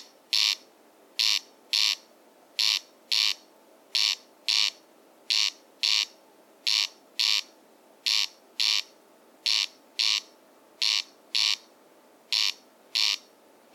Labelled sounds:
Corn Crake (Crex crex)
- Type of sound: song